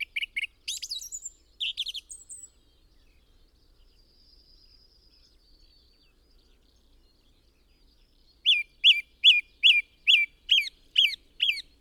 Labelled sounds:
Song Thrush (Turdus philomelos)
- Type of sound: song